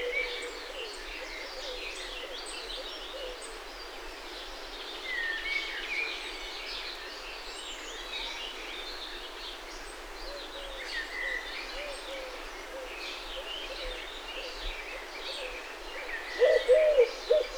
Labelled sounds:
Eurasian Collared Dove (Streptopelia decaocto)
- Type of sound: song